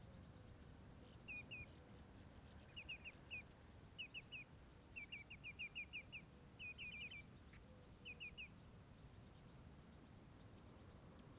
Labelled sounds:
Common Greenshank (Tringa nebularia)
- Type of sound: call, flight call
- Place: Gmina Rydzyna (near Dąbcze), leszczyński, wielkopolskie, Poland
- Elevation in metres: 90
- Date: 2019-08-19 07:35